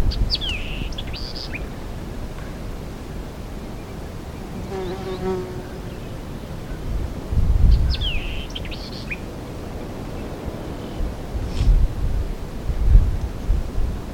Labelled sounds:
White-eyed Vireo (Vireo griseus)
- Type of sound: song